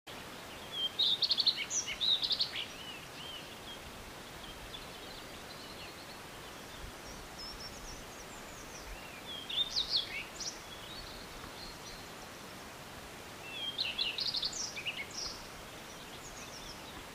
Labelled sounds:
Common Redstart (Phoenicurus phoenicurus)
- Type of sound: song
- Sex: male
- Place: castaño del robledo, huelva, andalucía, Spain
- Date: 2015-05-19
- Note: Esta especie tiene muy pocas poblaciones en el sur de España debido a sus requerimientos en hábitat y clima, pero en estos bosques gracias a su peculiaridad tenemos una de ellas. El reclamo de alarma es diferente al de los conespecíficos europeos, no así el canto que parece ser igual a no ser que las diferencias se vean en el sonograma. El hábitat es bastante peculiar con bosques en los que se encuentran varias especies de quercíneas alternados con cultivos de castaño. El sotobosque es muy variado y entre las especies con que cuenta están los helechos. Ello se debe a la altura de esta serranía, a la abundancia de cursos de agua y a la influencia atlántica del clima